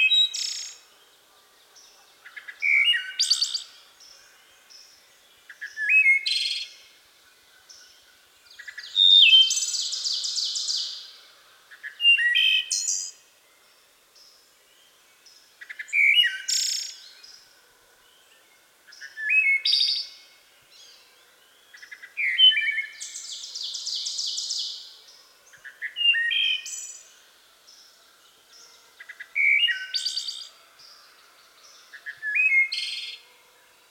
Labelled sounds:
Wood Thrush (Hylocichla mustelina)
- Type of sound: song